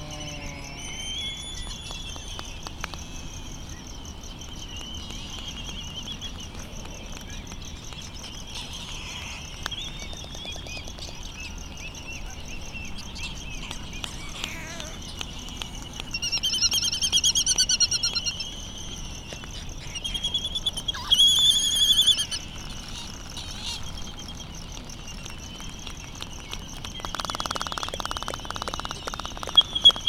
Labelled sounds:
Laysan Albatross (Phoebastria immutabilis)